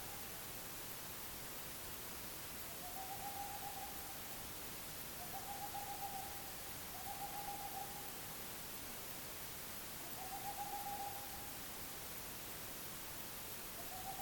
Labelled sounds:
Boreal Owl (Aegolius funereus)
- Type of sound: song